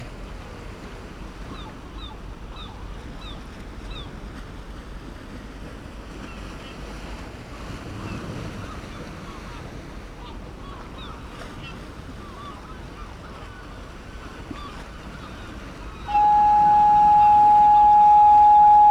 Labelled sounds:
European Herring Gull (Larus argentatus)
- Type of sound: call, flight call
- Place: Scarborough District (near Whitby), North Yorkshire, England, United Kingdom
- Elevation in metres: 0
- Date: 2016-04-08 10:25
- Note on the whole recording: Herring gull calls ... not filtered ... open lavaliers either side of a sandwich box ... plenty of background noise ... waves ... automated warning signal ... gulls loafing on pier railings